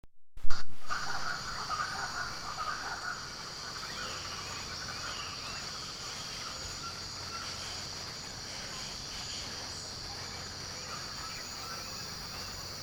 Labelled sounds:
Speckled Chachalaca (Ortalis guttata)
- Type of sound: flock
- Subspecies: guttata
- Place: Yarina Lodge, Rio Napo, Orellana, Ecuador
- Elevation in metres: 320
- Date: 2017-01-18 07:15
- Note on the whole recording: Natural recording. Flock high in trees and not seen